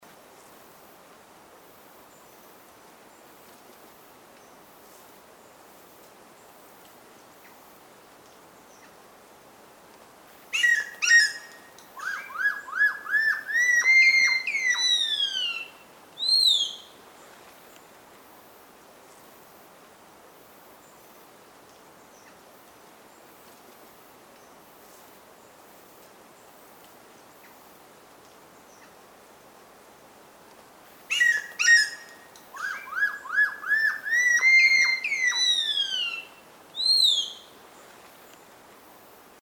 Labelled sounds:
Subtropical Cacique (Cacicus uropygialis)
- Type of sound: call, song, subsong
- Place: Plan del Rio Tarqui, Colombia
- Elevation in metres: 1500
- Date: 2021-01-08 16:00